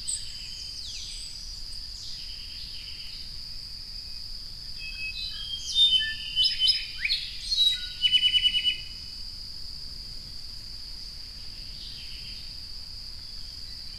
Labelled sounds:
Slate-colored Solitaire (Myadestes unicolor)
- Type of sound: song